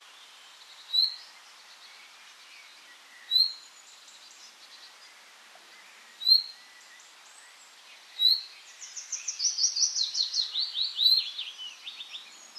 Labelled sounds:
Common Chaffinch (Fringilla coelebs)
- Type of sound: call
- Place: Dacorum District (near Tring), Hertfordshire, England, United Kingdom
- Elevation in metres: 110
- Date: 2014-05-19 16:00